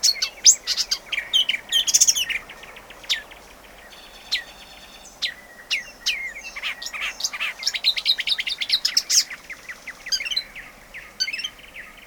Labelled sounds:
Marsh Warbler (Acrocephalus palustris)
- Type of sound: song